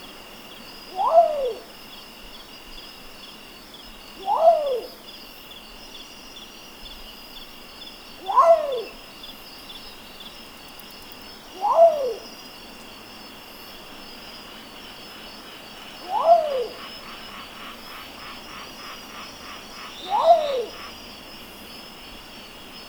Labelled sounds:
Long-tailed Potoo (Nyctibius aethereus)
- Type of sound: canto